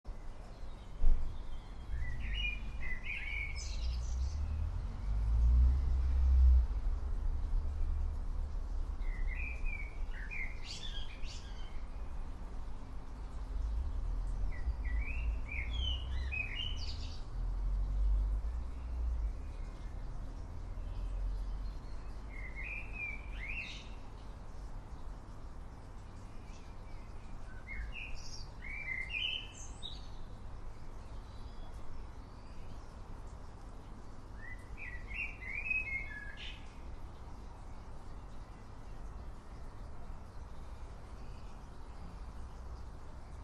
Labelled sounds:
Common Blackbird (Turdus merula)
- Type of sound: song
- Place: Norwich, Norfolk, England, United Kingdom
- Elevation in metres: 10
- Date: 2016-05-18 20:00